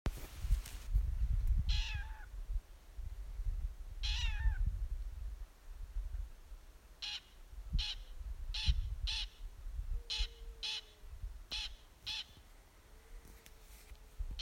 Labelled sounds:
Corn Crake (Crex crex)
- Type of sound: song
- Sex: female
- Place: Lunga, Treshnish Isles, United Kingdom
- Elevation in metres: 40
- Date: 2018-06-25 00:00
- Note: Female bird song Reference XC140477